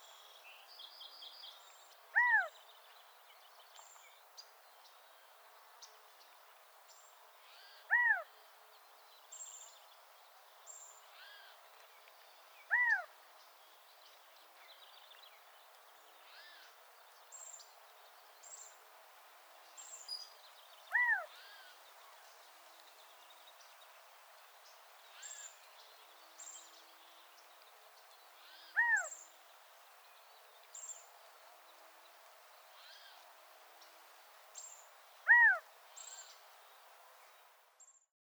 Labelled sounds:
California Quail (Callipepla californica)
- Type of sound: call